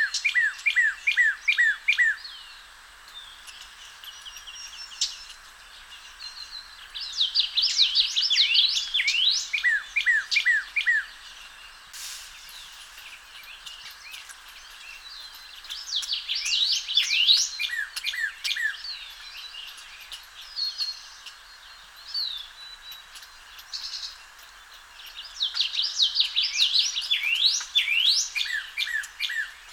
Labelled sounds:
Northern Cardinal (Cardinalis cardinalis)
- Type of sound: song